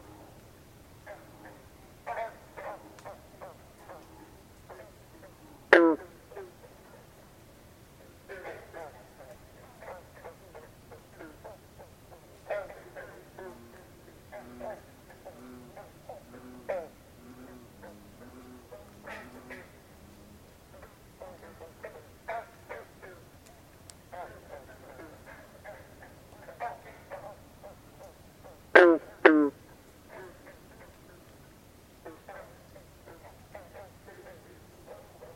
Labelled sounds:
Bronze Frog (Aquarana clamitans)
- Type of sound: advertisement call